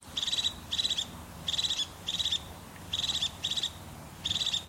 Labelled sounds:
European Crested Tit (Lophophanes cristatus)
- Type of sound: call
- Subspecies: cristatus
- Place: Elva, Nõo Parish, Tartu maakond, Estonia
- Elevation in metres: 60
- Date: 2017-02-11 10:00